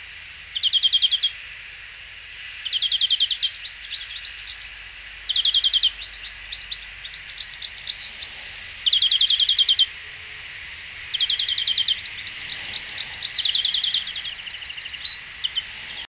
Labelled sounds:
European Greenfinch (Chloris chloris)
- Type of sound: call